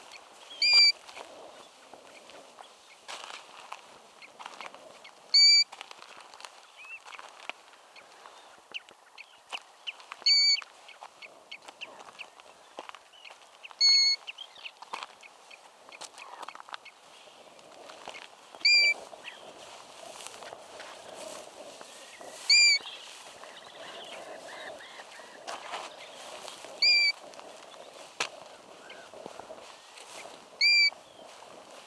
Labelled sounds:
European Golden Plover (Pluvialis apricaria)
- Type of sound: alarm call